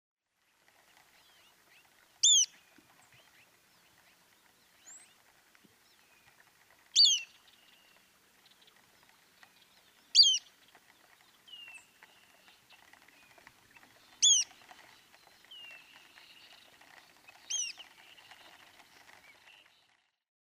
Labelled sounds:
White-chinned Thistletail (Asthenes fuliginosa)
- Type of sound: call
- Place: PNN Sumapáz, laguna de Chisacá, Colombia
- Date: 2021-11-26 07:00